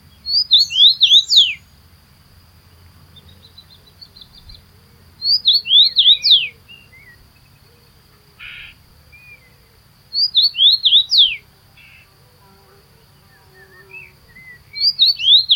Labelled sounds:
Common Rosefinch (Carpodacus erythrinus)
- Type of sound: song